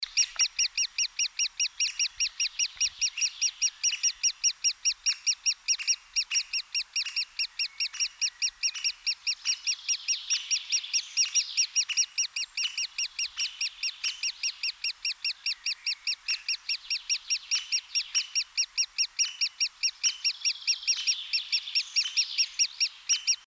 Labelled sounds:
Great Spotted Woodpecker (Dendrocopos major)
- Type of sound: begging call, call
- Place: NSG Seeholz (near Dießen am Ammersee), Oberbayern, Bayern, Germany
- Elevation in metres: 550
- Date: 2017-06-08 13:30
- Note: Nestling begging from inside a hole nest. Adult calling due to my presence near the nest. The adult later feed the young inside the nest. See recording XC374657. Editing: High-pass filter, cutoff frequency 1kHz, some amplification. Equipment: Olympus WS-822 digital recorder with Audio-technica ATR 6550 shotgun